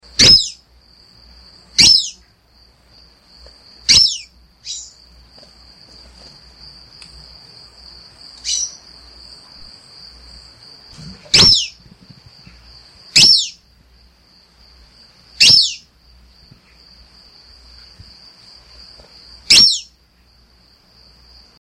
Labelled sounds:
Social Flycatcher (Myiozetetes similis)
- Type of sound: Call
- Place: Reserva Ecológica de Guapiaçu, RJ, Brazil
- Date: 2006-06-28 13:10